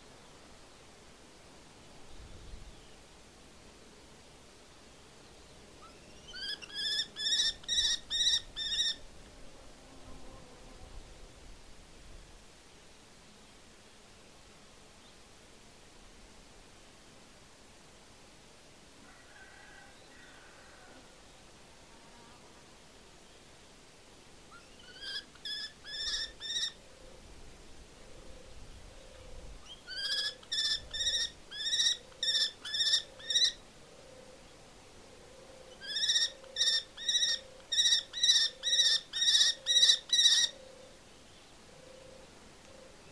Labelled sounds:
Common Kestrel (Falco tinnunculus)
- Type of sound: call